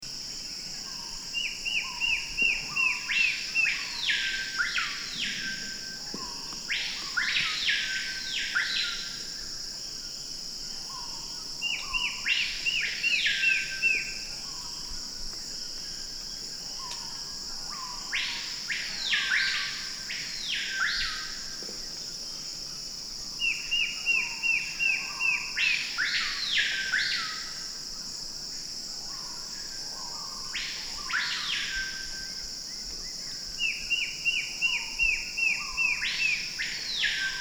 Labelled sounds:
Black-headed Antbird (Percnostola rufifrons)
- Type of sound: song
- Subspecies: rufifrons
- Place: Saracá Taquera National Forest, State of Pará, Brazil
- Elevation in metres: 170
- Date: 2020-10-26 08:30